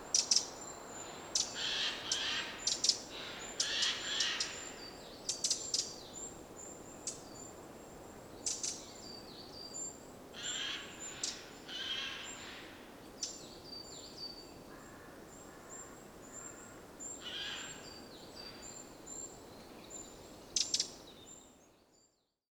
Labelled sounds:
Eurasian Wren (Troglodytes troglodytes)
- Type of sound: call